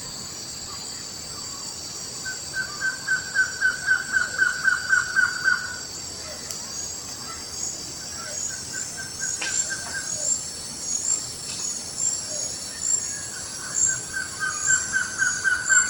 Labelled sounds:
Gartered Trogon (Trogon caligatus)
- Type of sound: song